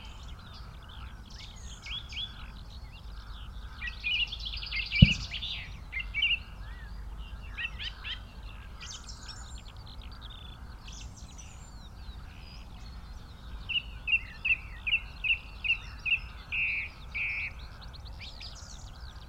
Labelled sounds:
Song Thrush (Turdus philomelos)
- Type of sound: song